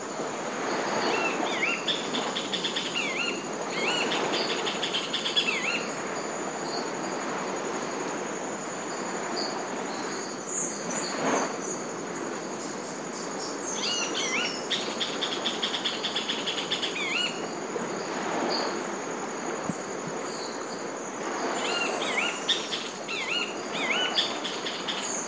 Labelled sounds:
Great Kiskadee (Pitangus sulphuratus)
- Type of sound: dawn song
- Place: Yard, Boca del Drago, Isla Colon, Bocas del Toro, Panama
- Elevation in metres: 10
- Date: 2019-11-23 06:00
- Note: Bird seen replying to playback at dusk of its dawn recording. Had posted to Forum earlier in day as 'Mystery' recording. No longer a mystery since Great Kiskadee responded to recording playback with same vocalization. Still wondering if this is a unique vocalization to this sp. since I was unable to find anything similar under all the Dawn Song recordings for this species on Xeno Canto. Background white noise is surf since we live beachside